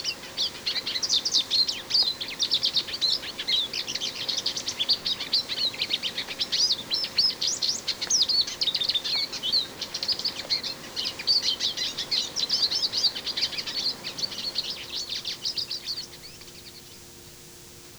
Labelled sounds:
Hooded Siskin (Spinus magellanicus)
- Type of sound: song